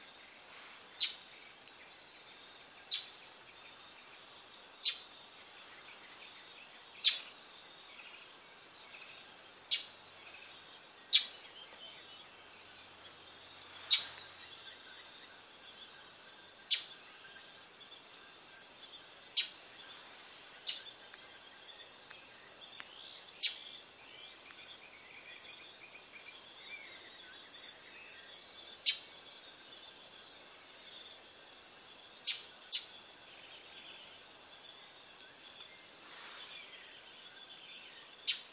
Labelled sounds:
Tropical Mockingbird (Mimus gilvus)
- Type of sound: call